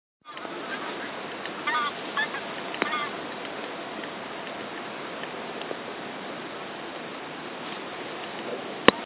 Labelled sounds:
Taiga Bean Goose (Anser fabalis)
- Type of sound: flight call
- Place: Spree-Neiße (near Tschernitz), Brandenburg, Germany
- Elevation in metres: 130
- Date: 2014-01-03 10:00